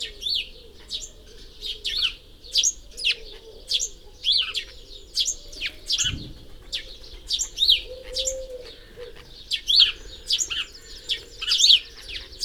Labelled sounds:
Eurasian Tree Sparrow (Passer montanus)
- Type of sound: call